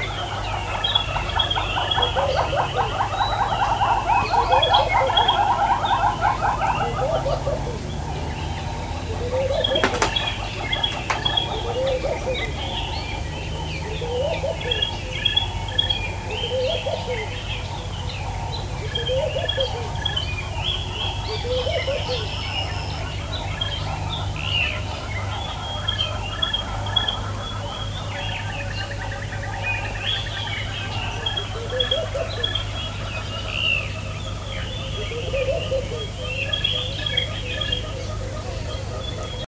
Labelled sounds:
Stierling's Wren-Warbler (Calamonastes stierlingi)
- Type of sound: call